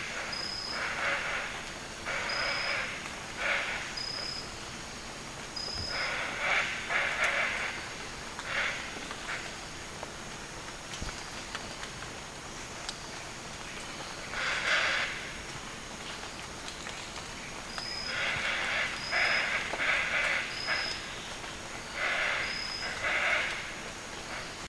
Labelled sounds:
Black Hornbill (Anthracoceros malayanus)
- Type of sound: call